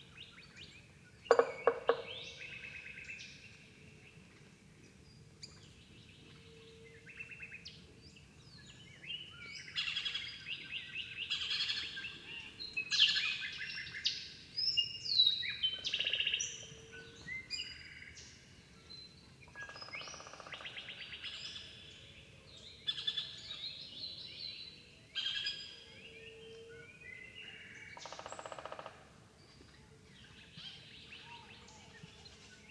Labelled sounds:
Pale-billed Woodpecker (Campephilus guatemalensis)
- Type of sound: drumming